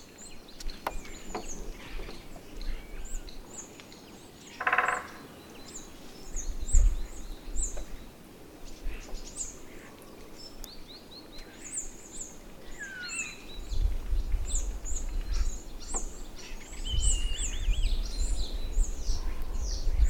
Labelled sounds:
Great Spotted Woodpecker (Dendrocopos major)
- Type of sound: drumming